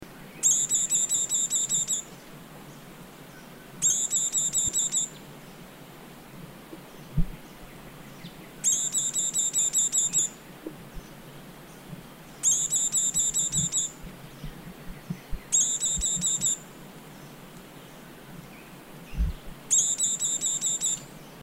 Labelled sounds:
White-throated Hummingbird (Leucochloris albicollis)
- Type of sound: song
- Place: APA Capivari Monos, São Paulo, SP, Brazil
- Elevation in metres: 700
- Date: 2012-01-04 07:00